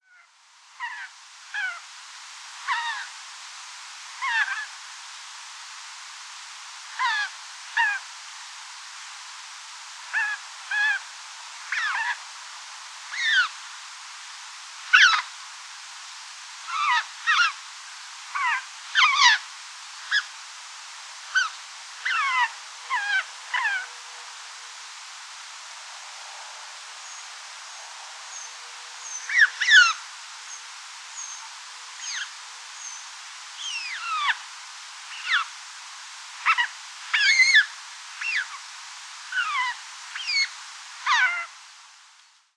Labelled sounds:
Spotted Nutcracker (Nucifraga caryocatactes)
- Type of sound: call
- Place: Levanger, Nord-Trøndelag, Norway
- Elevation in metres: 280
- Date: 2015-07-22 07:00
- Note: strange song